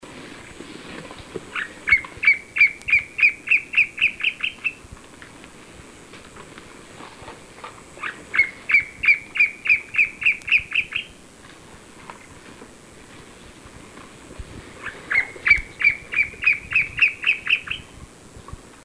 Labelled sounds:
Black Antbird (Cercomacroides serva)
- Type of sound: song
- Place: Sucumbíos: 'La Selva Jungle Lodge', n bank Río Napo, Ecuador
- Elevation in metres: 230
- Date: 1992-09-11